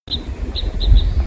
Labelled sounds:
Red Crossbill (Loxia curvirostra)
- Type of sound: call, flight call
- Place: Great Britain (near Titchfield), Hampshire, England, United Kingdom
- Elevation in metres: 10
- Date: 2020-07-01 08:00